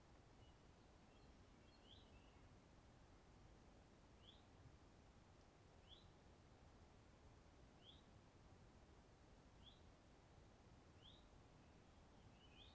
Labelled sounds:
Common Chiffchaff (Phylloscopus collybita)